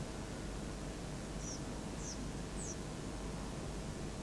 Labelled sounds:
European Pied Flycatcher (Ficedula hypoleuca)
- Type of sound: nocturnal flight call
- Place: Moeskroen, Henegouwen, Waals Gewest, Belgium
- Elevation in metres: 40
- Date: 2020-08-16 04:00